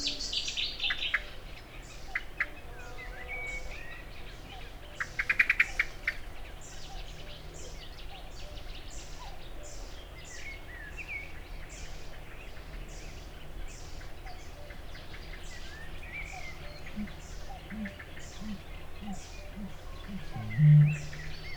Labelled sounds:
Eurasian Bittern (Botaurus stellaris)
- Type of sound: song